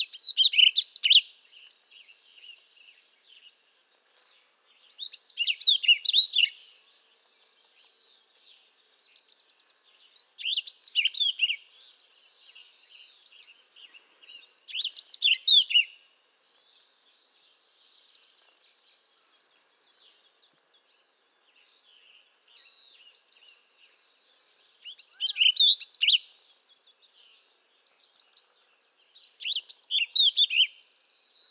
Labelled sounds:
Warbling Vireo (Vireo gilvus)
- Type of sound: song